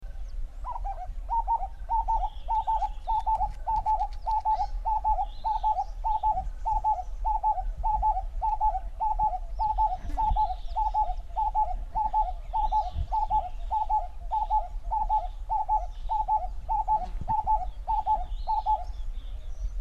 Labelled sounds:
Vinaceous Dove (Streptopelia vinacea)
- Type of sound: song
- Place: Niwadji, Extreme North, Cameroon
- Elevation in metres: 300
- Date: 1997-11-20 06:00